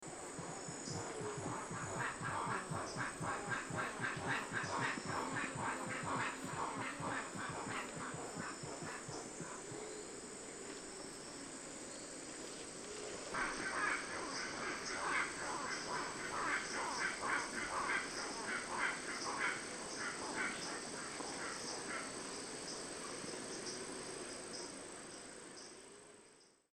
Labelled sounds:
Invisible Rail (Habroptila wallacii)
- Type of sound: song
- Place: Lolobata National Park, Binagara Halmahera, Indonesia
- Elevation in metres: 190
- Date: 2015-01-05 15:01